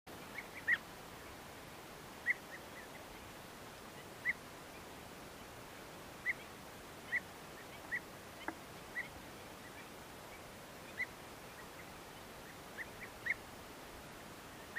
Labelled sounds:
European Bee-eater (Merops apiaster)
- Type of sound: alarm call, call, flight call
- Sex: female, male
- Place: brazo del este, sevilla, andalucía, Spain
- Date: 2015-05-12
- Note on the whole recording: Sonidos de los abejarucos adultos de una pequeña colonia de cría. Día ventoso. Viento filtrado y trozos con interferencias humanas cortadas. El lugar consiste en una serie de plantaciones de arroz, canales de irrigación para éstas cubiertos de vegetación, praderas de almajo y eriales. En aquel momento los canales de riego aún no tenían agua porque no se había plantado aún el arroz, y a causa de la escasez de lluvias primaverales a penas había unos charcones de agua